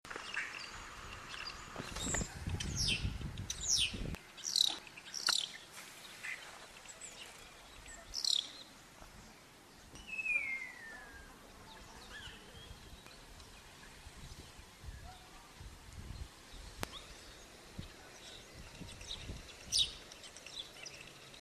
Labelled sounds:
Common Starling (Sturnus vulgaris)
- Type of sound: call
- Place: Peredo da Bemposta, Mogadouro, Bragança, Portugal
- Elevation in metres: 700
- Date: 2018-10-06 11:54